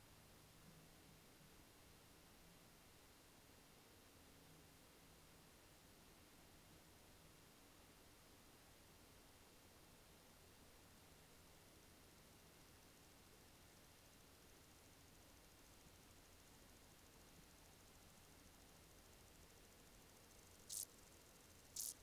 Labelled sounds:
Field Grasshopper (Chorthippus brunneus)